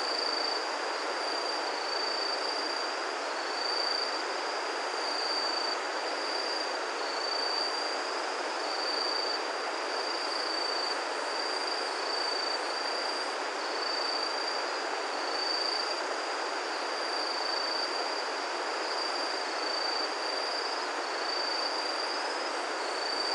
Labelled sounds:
African Wood Owl (Strix woodfordii)
- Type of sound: call